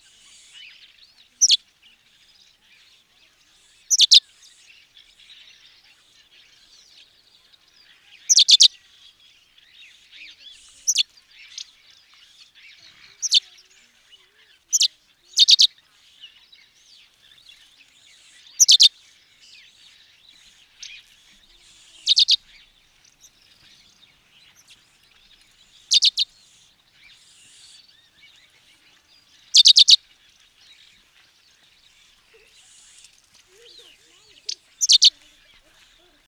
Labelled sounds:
Chestnut Sparrow (Passer eminibey)
- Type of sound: call